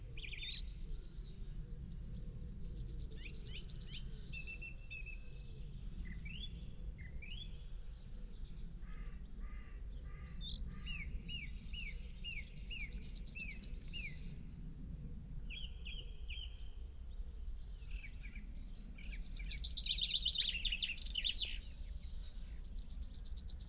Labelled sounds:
Yellowhammer (Emberiza citrinella)
- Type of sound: song
- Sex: male
- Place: Ryedale District (near West Lutton), North Yorkshire, England, United Kingdom
- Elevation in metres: 90
- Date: 2015-03-17 06:55
- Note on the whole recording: Yellowhammer song ... not filtered ... parabolic ... bit of flare on the recording